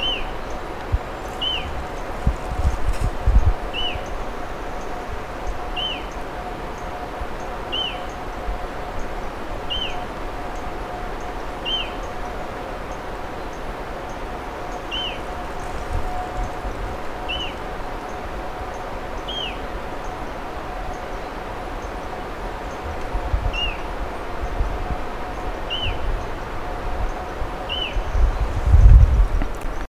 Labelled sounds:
Pale-edged Flycatcher (Myiarchus cephalotes)
- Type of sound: song